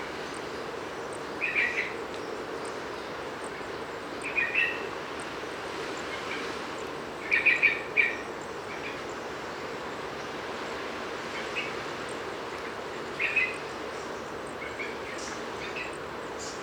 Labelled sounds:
Philippine Megapode (Megapodius cumingii)
- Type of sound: song